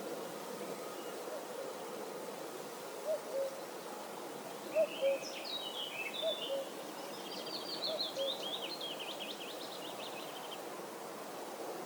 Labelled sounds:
Eurasian Blackcap (Sylvia atricapilla)